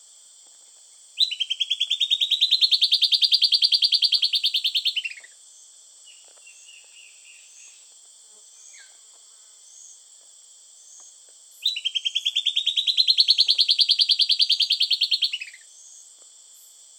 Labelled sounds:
Silvered Antbird (Sclateria naevia)
- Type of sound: song
- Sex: male
- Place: Reserva Natural Palmarí, Rio Javarí, AM, Brazil
- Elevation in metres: 80
- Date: 2021-01-02 07:30